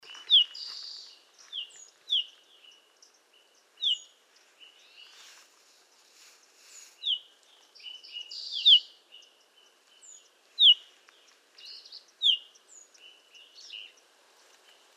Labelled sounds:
Olive Warbler (Peucedramus taeniatus)
- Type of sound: call
- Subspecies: arizonae
- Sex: male
- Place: Mesa El Campanero, Yécora, Sonora, Mexico
- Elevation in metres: 2100
- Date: 2018-05-16 09:19
- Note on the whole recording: in response to pygmy-owl whistles; adult male